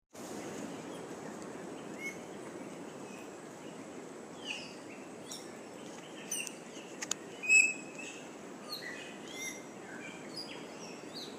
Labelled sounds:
Samoan Starling (Aplonis atrifusca)
- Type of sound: song
- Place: Ofu, Manu'a, United States
- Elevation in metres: 10
- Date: 2016-01-12 09:30
- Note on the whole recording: Typical Samoan Starling song comprised of distinct squawked, shrieked, croaked and bleeped phrases uttered at intervals of half a second to 3 or 4 seconds with silent pauses in between. A few other SASTs are singing in the background farther away. Nearest bird is about 20'